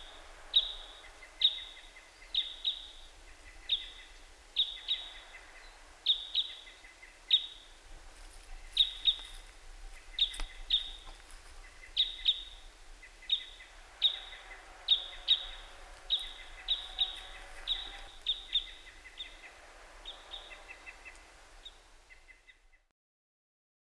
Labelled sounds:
Red Crossbill (Loxia curvirostra)
- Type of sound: flight call